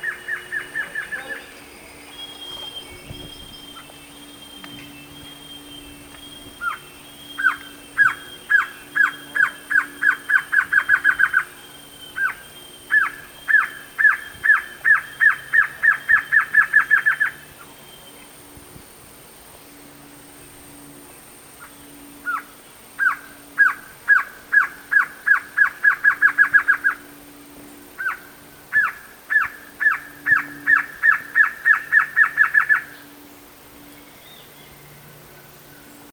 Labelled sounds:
Glossy Antshrike (Sakesphorus luctuosus)
- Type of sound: song